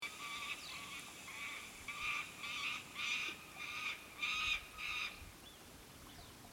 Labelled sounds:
Peregrine Falcon (Falco peregrinus)
- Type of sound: alarm call
- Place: Parque Nacional de Monfragüe (near Torrejón el Rubio), Cáceres, Extremadura, Spain
- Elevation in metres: 260
- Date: 2014-07-08 11:30